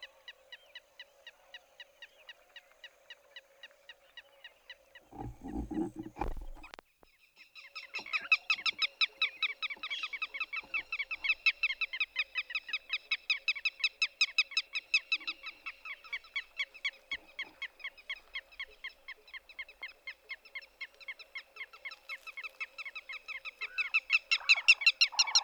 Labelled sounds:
Red-wattled Lapwing (Vanellus indicus)
- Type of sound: call